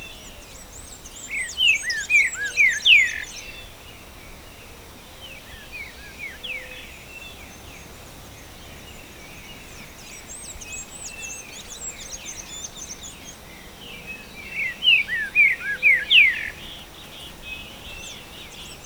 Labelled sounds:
Streaked Saltator (Saltator striatipectus)
- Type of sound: song
- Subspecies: peruvianus
- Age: adult
- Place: Cajamarca: Jaen-San Ignacio road, Peru
- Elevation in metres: 1300
- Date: 2022-11-18 06:30